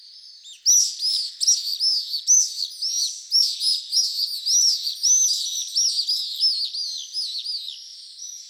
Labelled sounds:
Pallid Swift (Apus pallidus)
- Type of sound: call, duet
- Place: Sevilla, Spain
- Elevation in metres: 10
- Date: 2016-05-05 20:00